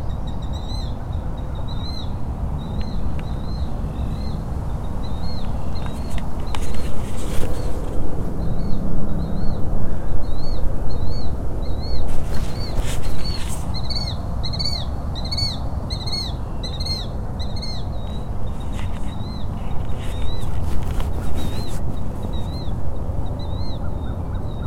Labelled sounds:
Killdeer (Charadrius vociferus)
- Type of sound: call